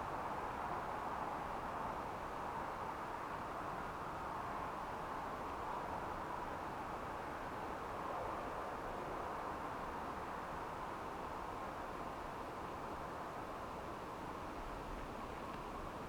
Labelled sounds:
Tawny Owl (Strix aluco)
- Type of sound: song